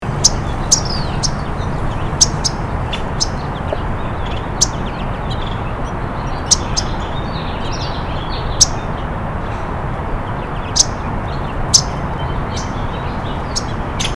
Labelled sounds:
Audubon's Warbler (Setophaga auduboni)
- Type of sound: call
- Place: U stree x 42 Street, Sacramento, california, United States
- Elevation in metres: 10
- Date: 2015-02-13 08:30